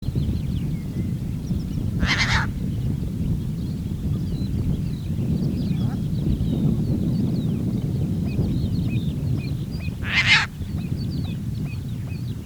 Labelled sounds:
Caspian Tern (Hydroprogne caspia)
- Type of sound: alarm call
- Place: Priyutnenskiy rayon, Respublika Kalmykiya, Russian Federation
- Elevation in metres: 10
- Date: 2017-04-13 06:00